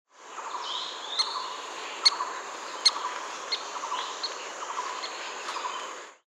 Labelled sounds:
Grey-capped Pygmy Woodpecker (Yungipicus canicapillus)